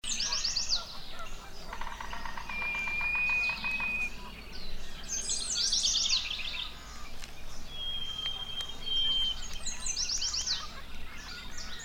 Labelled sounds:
Harris's Sparrow (Zonotrichia querula)
- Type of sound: song
- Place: 3 km south of Fishing Lake, Saskatchewan, Canada
- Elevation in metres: 550
- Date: 2013-05-22 06:30